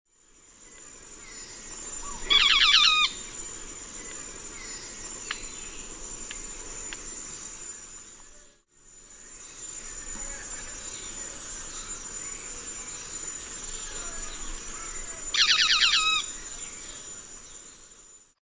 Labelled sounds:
Boat-billed Flycatcher (Megarynchus pitangua)
- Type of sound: song
- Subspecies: chrysogaster
- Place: Manabí: Río Ayampe, Ecuador
- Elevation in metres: 50